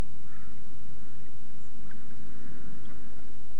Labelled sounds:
Spotted Flycatcher (Muscicapa striata)
- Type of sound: nocturnal flight call
- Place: Carne, Wexford, County Wexford, Ireland
- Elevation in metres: 0
- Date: 2022-08-10 02:00